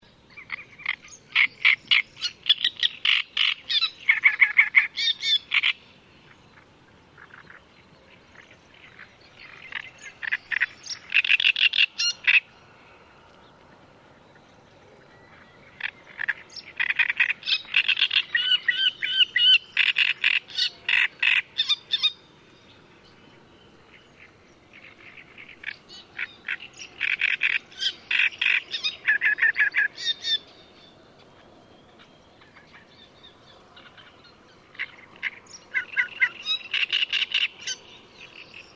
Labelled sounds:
Great Reed Warbler (Acrocephalus arundinaceus)
- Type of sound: song
- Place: Embassament d'Utxesa-Secà, Segrià, Catalunya, Spain
- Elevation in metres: 200
- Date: 2012-04-21 18:40